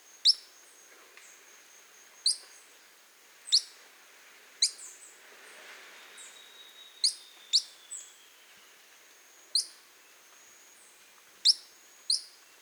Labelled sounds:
Short-tailed Pygmy Tyrant (Myiornis ecaudatus)
- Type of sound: call